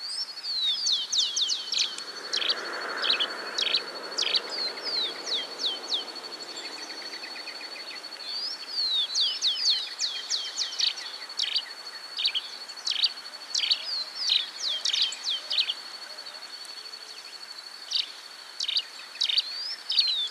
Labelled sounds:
Grey-crested Finch (Lophospingus griseocristatus)